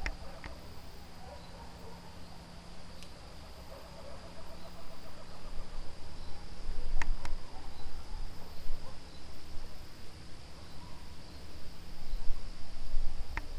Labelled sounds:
Koepcke's Screech Owl (Megascops koepckeae)
- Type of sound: song